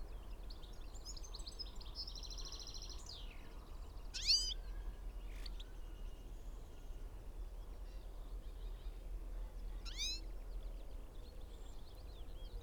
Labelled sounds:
European Goldfinch (Carduelis carduelis)